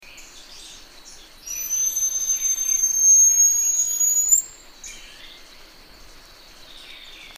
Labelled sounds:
Black-chested Fruiteater (Pipreola lubomirskii)
- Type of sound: song
- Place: Santa Cecilia track, above Paquisha, Zamora-Chinchipe, Ecuador
- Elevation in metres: 1750
- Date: 2012-04-06 08:00